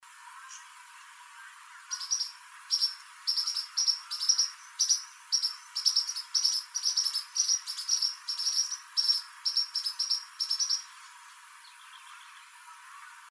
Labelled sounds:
Spotted Tody-Flycatcher (Todirostrum maculatum)
- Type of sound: call
- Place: Huitora, Colombia
- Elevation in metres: 170
- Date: 2020-11-17 08:00